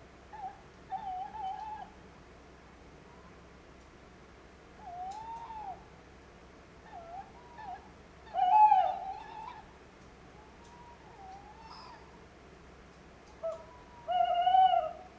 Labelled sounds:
Tawny Owl (Strix aluco)
- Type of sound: song